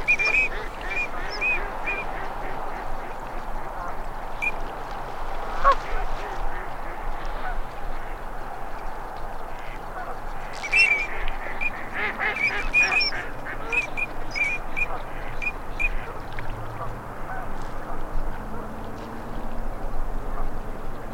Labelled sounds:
Green-winged Teal (Anas carolinensis)
- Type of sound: call